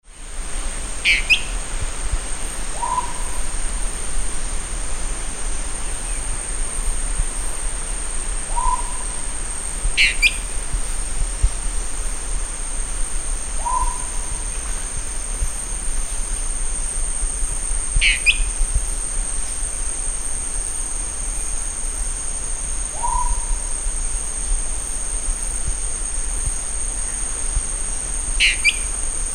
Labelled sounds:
Dwarf Tyrant-Manakin (Tyranneutes stolzmanni)
- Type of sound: song
- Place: Pantiacolla Lodge, Manu, Madre de Dios, Peru
- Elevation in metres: 450
- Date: 2008-11-04 16:20